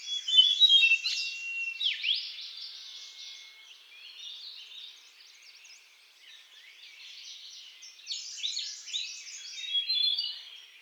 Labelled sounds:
White-tailed Robin (Myiomela leucura)
- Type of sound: song